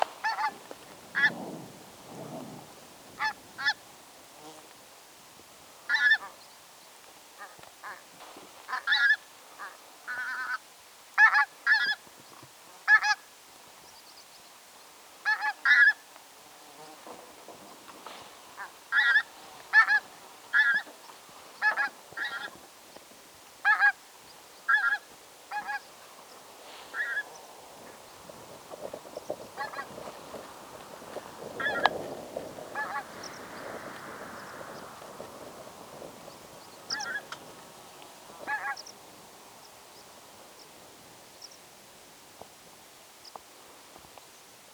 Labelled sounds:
Pink-footed Goose (Anser brachyrhynchus)
- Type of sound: flight call
- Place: Eastern Region, Iceland
- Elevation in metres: 440
- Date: 2018-08-02 09:00